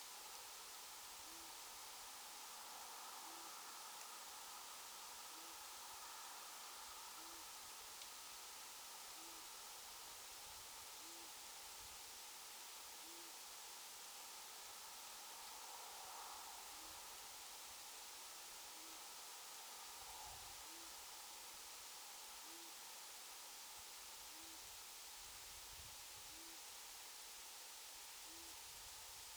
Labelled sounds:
Long-eared Owl (Asio otus)
- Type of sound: song